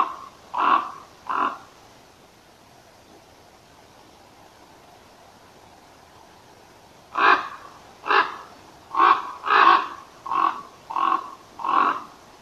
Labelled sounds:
Northern Raven (Corvus corax)
- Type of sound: call